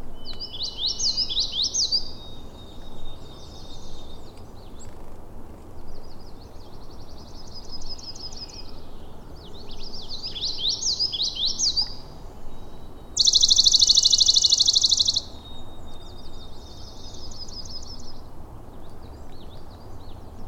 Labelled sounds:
Swamp Sparrow (Melospiza georgiana)
- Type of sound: song